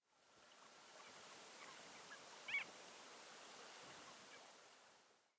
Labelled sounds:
Nordmann's Greenshank (Tringa guttifer)
- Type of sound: flight call
- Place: Nanpu sea wall, Tangshan, Hebei, China
- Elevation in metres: 0
- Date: 2013-04-26 14:30
- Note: call from single bird flying around saltpans at high tide roost